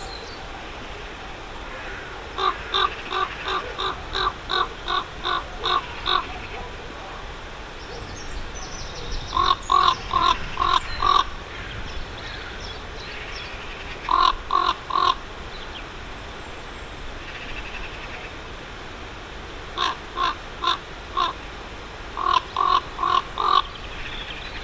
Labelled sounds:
Northern Raven (Corvus corax)
- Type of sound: call